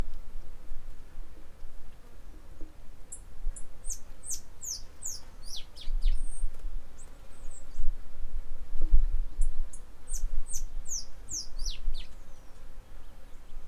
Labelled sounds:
Rusty-crowned Ground Sparrow (Melozone kieneri)
- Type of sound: song
- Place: Cerro del Águila, Morelia, Michoacán, Mexico
- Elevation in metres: 2000
- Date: 2016-08-30 09:30
- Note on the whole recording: Bird singing at 50m distance from recorder position within a patch of scrub. The recording is the best part of a longer recording, but it keeps the natural interval among songs